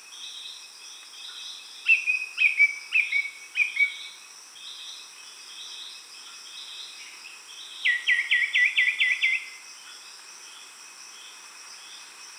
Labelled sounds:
Lawrence's Thrush (Turdus lawrencii)
- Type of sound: song